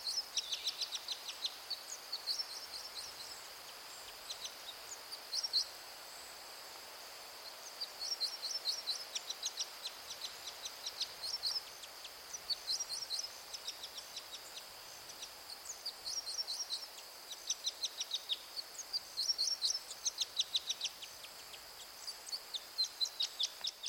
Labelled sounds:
Red Crossbill (Loxia curvirostra)